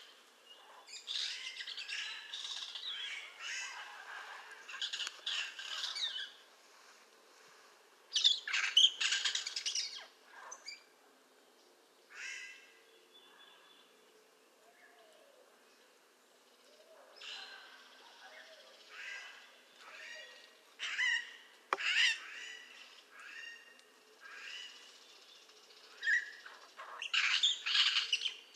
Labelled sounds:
Mexican Cacique (Cassiculus melanicterus)
- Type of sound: call